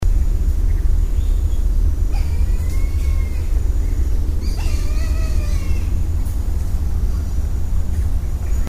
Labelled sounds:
Brahminy Kite (Haliastur indus)
- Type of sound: call
- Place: Kuala Selangor, Selangor, Malaysia
- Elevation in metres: 2
- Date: 2011-09-11 08:30